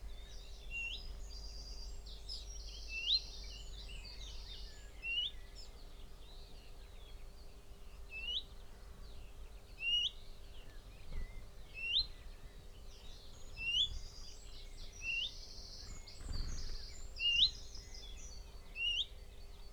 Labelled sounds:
Willow Warbler (Phylloscopus trochilus)